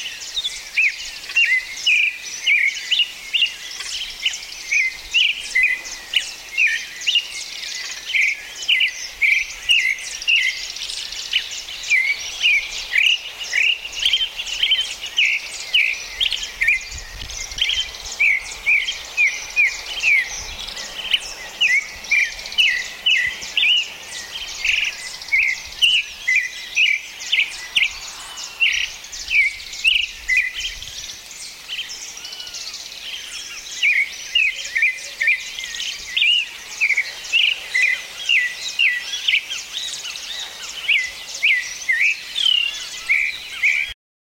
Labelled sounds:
Creamy-bellied Thrush (Turdus amaurochalinus)
- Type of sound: song